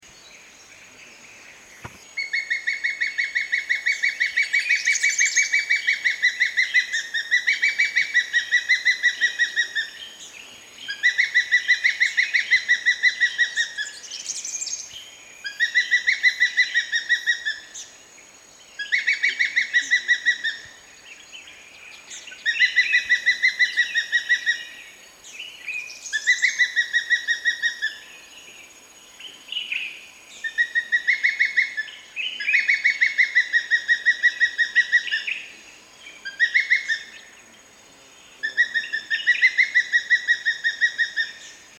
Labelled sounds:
Crowned Eagle (Stephanoaetus coronatus)
- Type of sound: call
- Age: juvenile
- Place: Rondo Retreat (Lower garden), Kakamega Forest, Kenya
- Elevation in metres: 1600
- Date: 2016-11-14 06:40